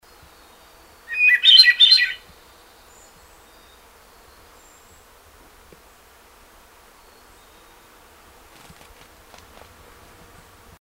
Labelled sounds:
Hermit Thrush (Catharus guttatus)
- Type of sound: song
- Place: Appalachian Trail, near New Found Gap, Sevier, Tennessee, United States
- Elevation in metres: 1700
- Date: 2013-06-23 07:30
- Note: After playback of XC139633, came in sang one phrase and moved to another Fraser Fir